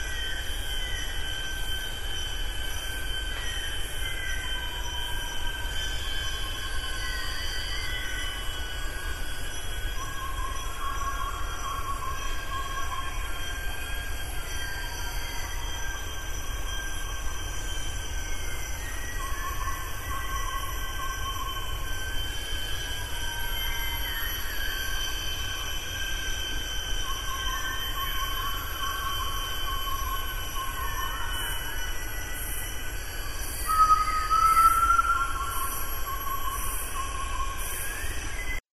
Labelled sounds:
Bornean Peacock-Pheasant (Polyplectron schleiermacheri)
- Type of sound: song